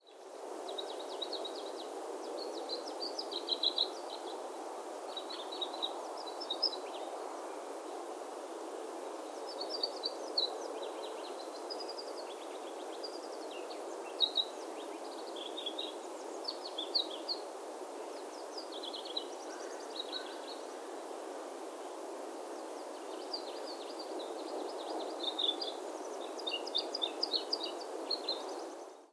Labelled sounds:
Pallas's Leaf Warbler (Phylloscopus proregulus)
- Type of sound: song
- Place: Rechka Mishiha village at Baikal Ringing Station, Tankhoy, Irkutsk, Russian Federation
- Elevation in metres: 460
- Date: 2019-05-30 14:00